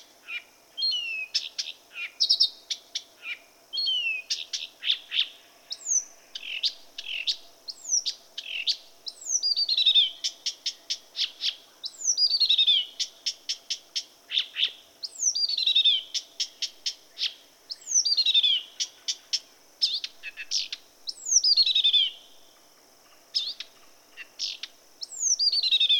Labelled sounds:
Blyth's Reed Warbler (Acrocephalus dumetorum)